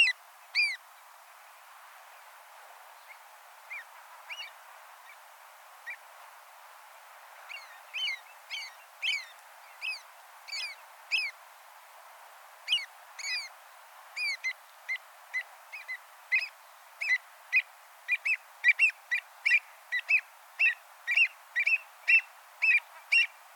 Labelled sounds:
Pied Avocet (Recurvirostra avosetta)